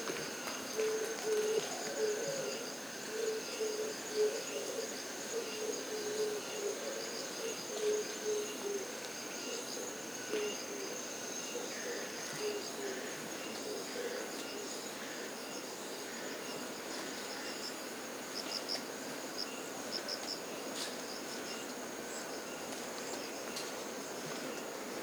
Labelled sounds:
Oriental Turtle Dove (Streptopelia orientalis)
- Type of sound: song